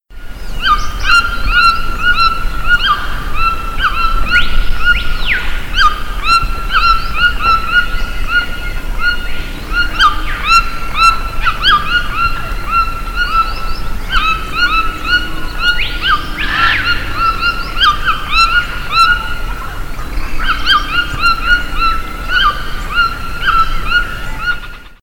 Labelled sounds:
White-throated Toucan (Ramphastos tucanus)
- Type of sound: song
- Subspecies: cuvieri
- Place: Cristalino Jungle Lodge, MT, Brazil
- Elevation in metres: 260
- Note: two birds singing in the forest near the Cristalino river. Recorded by the boat